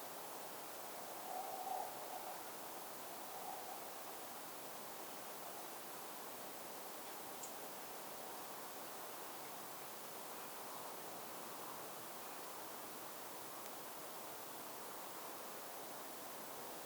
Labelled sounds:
Eurasian Bittern (Botaurus stellaris)
- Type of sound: flight call